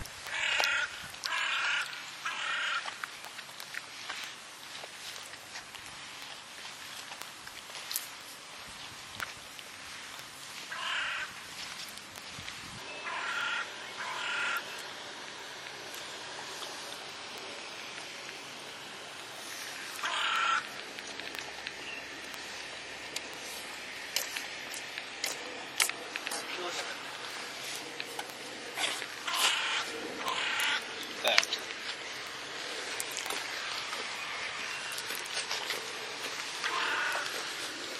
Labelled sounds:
Hooded Crow (Corvus cornix)
- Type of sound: call
- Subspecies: pallescens
- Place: Yerushalayim, Israel
- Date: 2011-04-14 13:30